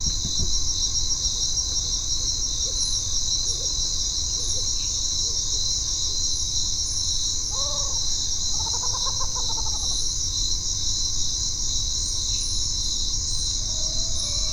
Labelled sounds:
Pacific Screech Owl (Megascops cooperi)
- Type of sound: song
- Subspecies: cooperi
- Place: Salto de Agua, Pijijiapan, Chiapas, Mexico
- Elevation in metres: 10
- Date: 2018-09-10 06:30